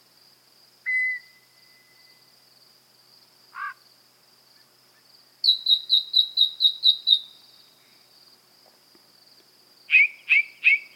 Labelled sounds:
Yellow-breasted Chat (Icteria virens)
- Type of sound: song